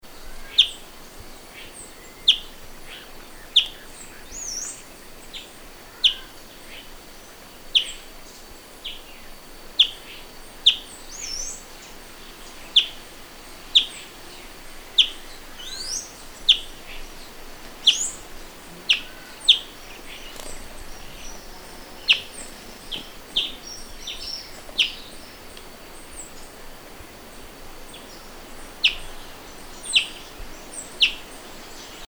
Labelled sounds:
Guianan Tyrannulet (Zimmerius acer)
- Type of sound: chamado
- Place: Parque das Trilhas, Guaramiranga-CE, Ceará, Brazil
- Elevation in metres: 880
- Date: 2016-07-21 07:50
- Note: remarks:2 indivíduos; habitat:Mata Úmida; recorder:Sony PCM-M10; microphone:Sennheiser ME-066; volume setting:6.; weather:Ensolarado